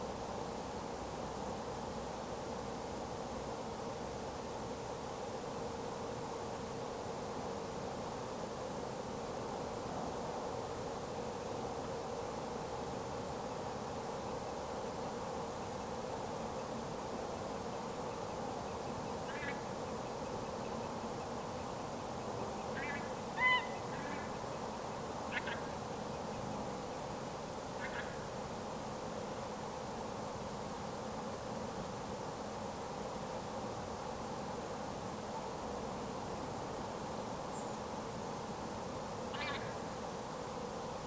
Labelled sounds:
Tundra Bean Goose (Anser serrirostris)
- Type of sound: nocturnal flight call